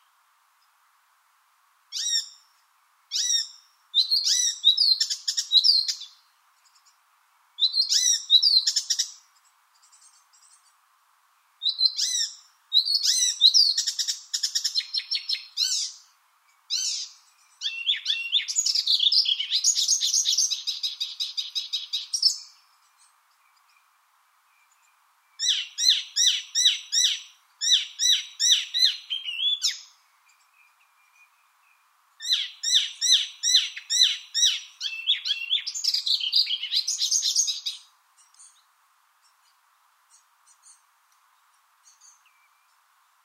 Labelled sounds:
Icterine Warbler (Hippolais icterina)
- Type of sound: song